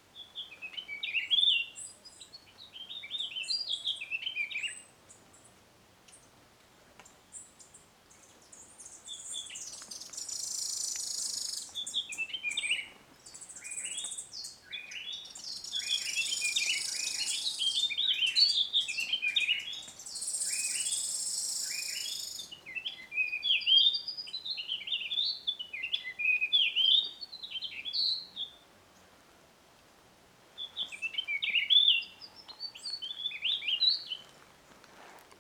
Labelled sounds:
Russet-crowned Warbler (Myiothlypis coronata)
- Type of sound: song